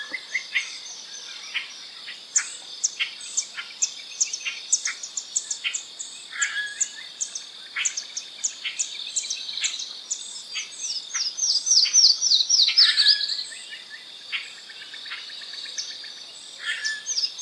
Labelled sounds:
Yellow-throated Warbler (Setophaga dominica)
- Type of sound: song, chip notes
- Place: St. Marks National Wildlife Refuge, Florida, Wakulla County, Florida, United States
- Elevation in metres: 0
- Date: 2020-03-27 07:30